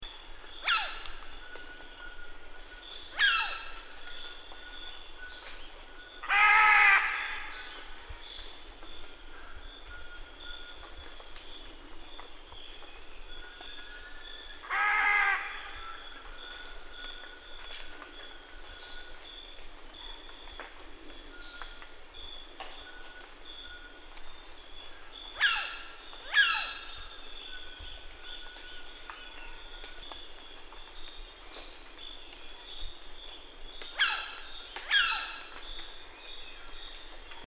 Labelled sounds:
Black-necked Red Cotinga (Phoenicircus nigricollis)
- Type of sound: song
- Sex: male
- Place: Apuí, State of Amazonas, Brazil
- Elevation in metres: 160
- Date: 2017-06-15 08:00